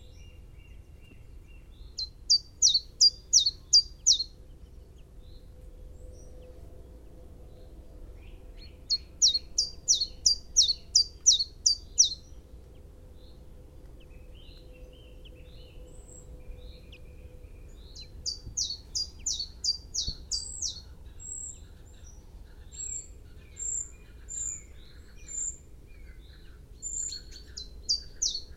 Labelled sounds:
Common Chiffchaff (Phylloscopus collybita)
- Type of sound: song